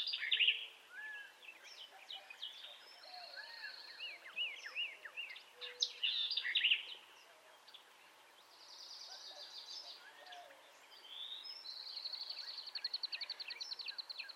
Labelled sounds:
White-eyed Vireo (Vireo griseus)
- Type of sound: song